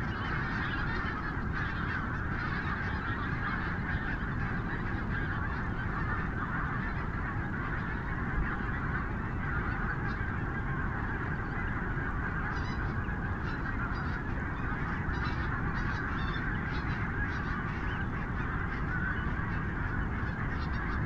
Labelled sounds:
Pink-footed Goose (Anser brachyrhynchus)